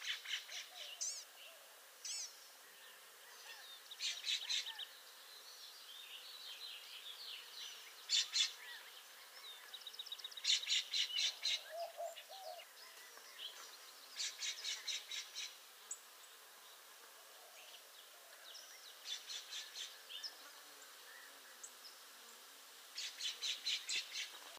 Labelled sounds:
California Scrub Jay (Aphelocoma californica)
- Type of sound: call